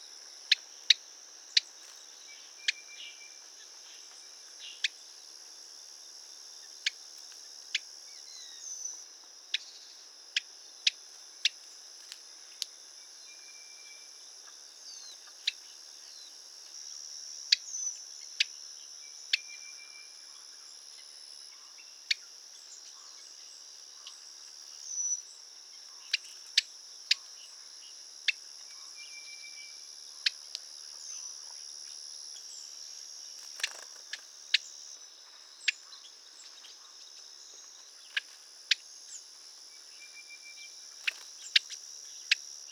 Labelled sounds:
Radde's Warbler (Phylloscopus schwarzi)
- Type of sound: call